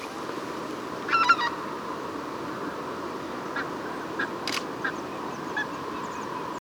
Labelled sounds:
Greater White-fronted Goose (Anser albifrons)
- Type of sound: call
- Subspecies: albifrons
- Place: Grossteich Torgau, Sachsen, Germany
- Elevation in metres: 84
- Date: 2012-11-10
- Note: 1 AD, 1 JUV